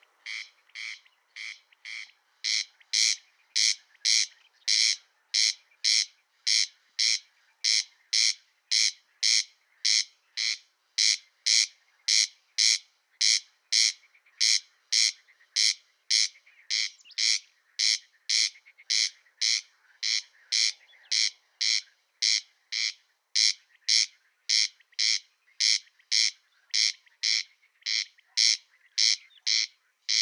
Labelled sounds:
Corn Crake (Crex crex)
- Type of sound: song
- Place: Soulaire-et-Bourg, Maine-et-Loire, Pays de la Loire, France
- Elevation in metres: 20
- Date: 2019-05-26 04:00